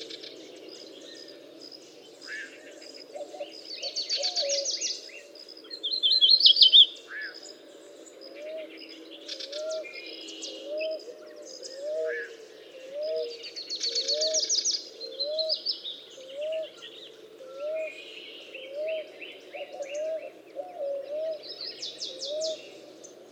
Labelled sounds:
Common Ground Dove (Columbina passerina)
- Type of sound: song